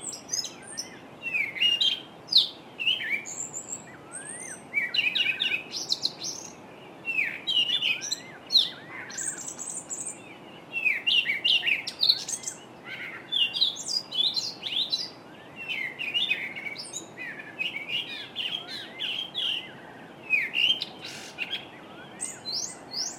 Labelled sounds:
Cape Robin-Chat (Cossypha caffra)